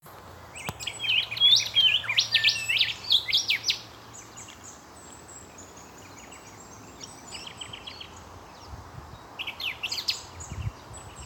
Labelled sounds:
Rufous Whistler (Pachycephala rufiventris)
- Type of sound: song
- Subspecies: rufiventris
- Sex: male
- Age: adult
- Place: Aspley, Brisbane City, Queensland, Australia
- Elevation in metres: 30
- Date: 2020-09-06 14:27